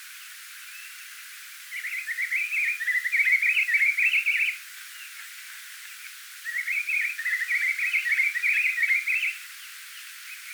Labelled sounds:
East Coast Akalat (Sheppardia gunningi)
- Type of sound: duet, song
- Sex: female, male
- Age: adult
- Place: Arabuko-Sokoke Forest, Kenya
- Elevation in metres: 60
- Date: 2022-04-21 17:30
- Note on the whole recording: song given by presumably two birds (duet) on the ground approaching after playback, but did not manage to actually see the birds